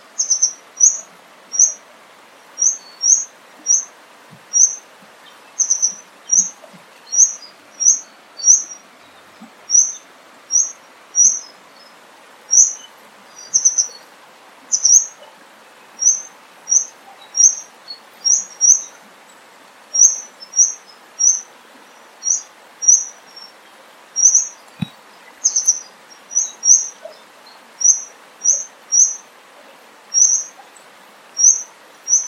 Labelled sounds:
Grey Wagtail (Motacilla cinerea)
- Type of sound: call